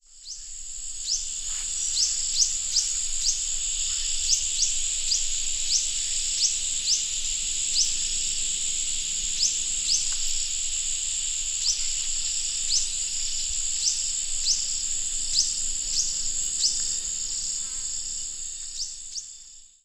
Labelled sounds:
Metallic-winged Sunbird (Aethopyga pulcherrima)
- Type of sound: call
- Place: PICOP, Philippines
- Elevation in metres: 150